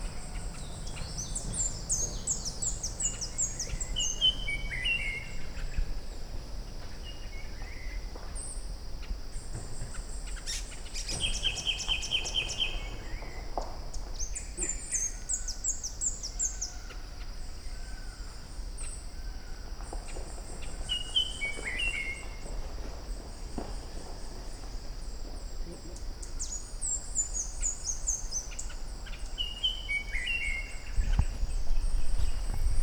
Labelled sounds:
Philippine Bulbul (Hypsipetes philippinus)
- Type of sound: song
- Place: Davao City, Davao del Sur, Davao Region, Philippines
- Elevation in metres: 1100
- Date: 2019-03-16 12:33